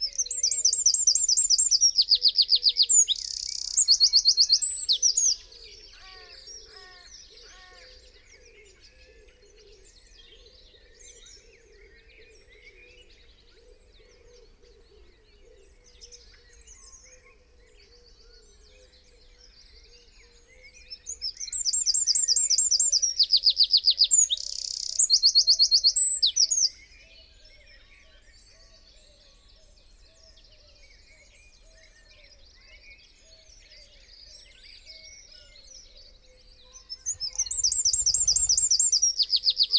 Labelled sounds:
Eurasian Wren (Troglodytes troglodytes)
- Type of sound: song